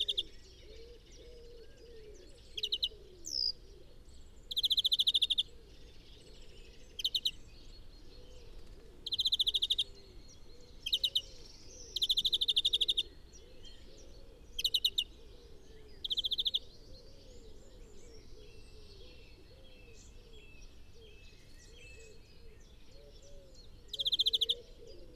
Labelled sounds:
European Greenfinch (Chloris chloris)